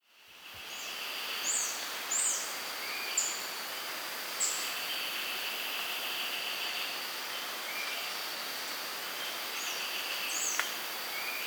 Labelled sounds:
Brown Barbet (Caloramphus fuliginosus)
- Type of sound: song
- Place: Borneo Highlands Resort, Sarawak, Malaysia
- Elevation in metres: 950
- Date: 2018-06-28 15:21